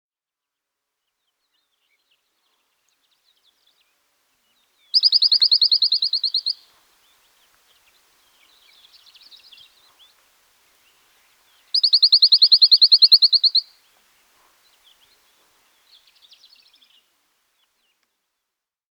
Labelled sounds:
Pleske's Ground Jay (Podoces pleskei)
- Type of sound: song
- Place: Khar Turan National Park (near Biyārjomand), Shahrud, Semnan, Iran
- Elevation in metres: 1100
- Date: 2017-04-19 06:50